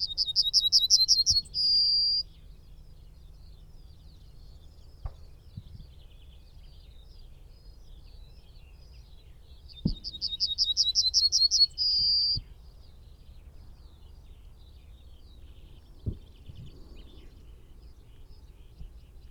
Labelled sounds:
Yellowhammer (Emberiza citrinella)
- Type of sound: song